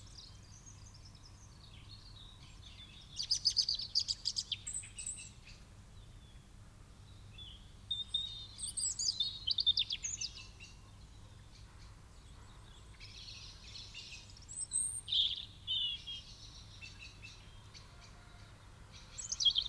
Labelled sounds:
European Robin (Erithacus rubecula)